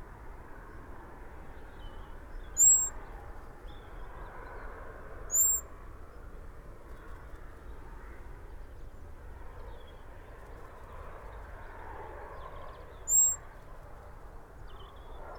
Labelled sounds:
Common Blackbird (Turdus merula)
- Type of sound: call